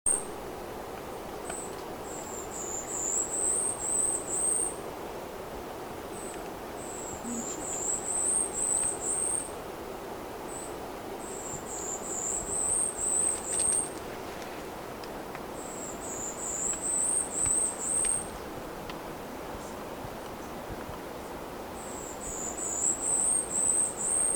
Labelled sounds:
Tanager Finch (Oreothraupis arremonops)
- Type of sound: song
- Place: Las Tangaras. El Carmen. Choco, Colombia
- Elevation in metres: 1950
- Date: 2012-08-20 09:55